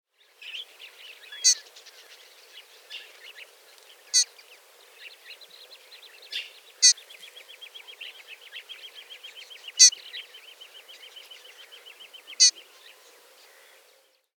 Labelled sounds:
White-fronted Chat (Epthianura albifrons)
- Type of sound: call
- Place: Peery Lake, Paroo Darling NP, New South Wales, Australia
- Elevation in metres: 80
- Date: 2020-08-30 08:30